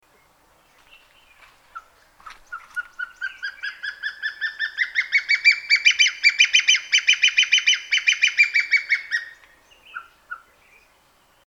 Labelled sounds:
Bradfield's Hornbill (Lophoceros bradfieldi)
- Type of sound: song
- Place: Sioma Camp, Senanga, Western Province, Zambia
- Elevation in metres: 1000
- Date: 2022-10-18 07:00